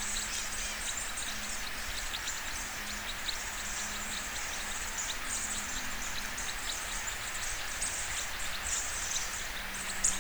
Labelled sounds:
American Bushtit (Psaltriparus minimus)
- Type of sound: call